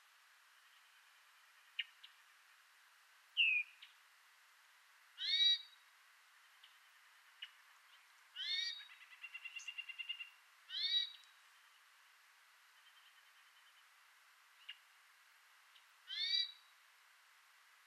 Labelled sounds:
Hermit Thrush (Catharus guttatus)